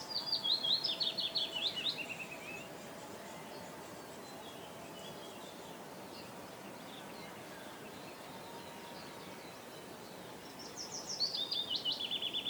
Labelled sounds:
Willow Warbler (Phylloscopus trochilus)
- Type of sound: song